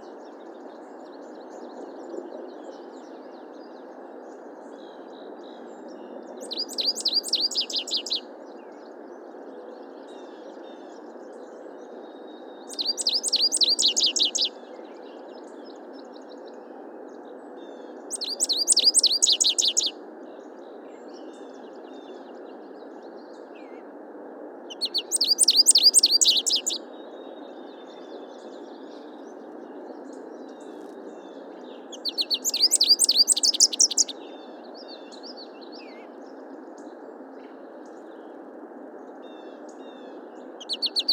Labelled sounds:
American Goldfinch (Spinus tristis)
- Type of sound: song